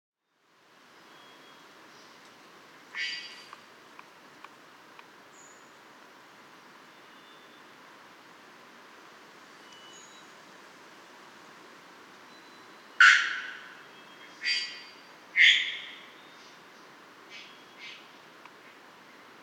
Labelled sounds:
Three-wattled Bellbird (Procnias tricarunculatus)
- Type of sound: song
- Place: Finca Lerida, Panama
- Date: 2015-03-03 16:00